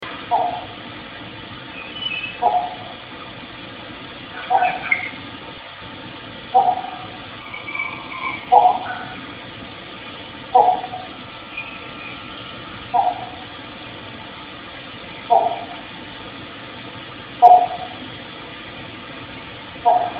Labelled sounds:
Great Hornbill (Buceros bicornis)
- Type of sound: call
- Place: Sancordem VP (near Surla), Uttara Kannada, Karnataka, India
- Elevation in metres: 700
- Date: 2014-04-17 08:30
- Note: Forest type: Moist deciduous and semi-evergreen Bird was high up in the canopy